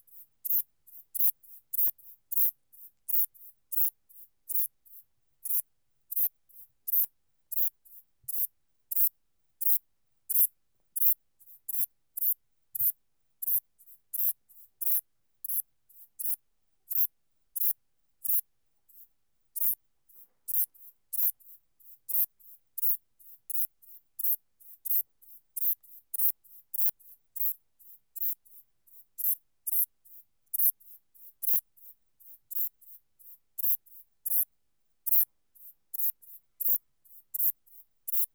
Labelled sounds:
Ephippiger diurnus
- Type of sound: calling song